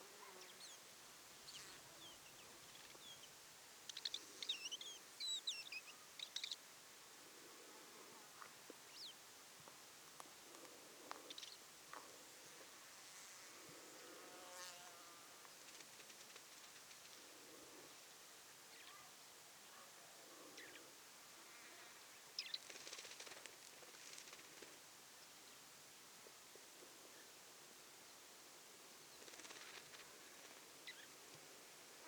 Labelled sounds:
Desert Wheatear (Oenanthe deserti)
- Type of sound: subsong
- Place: Durgun, Khovd, Mongolia
- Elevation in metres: 1200
- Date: 2022-09-03 09:00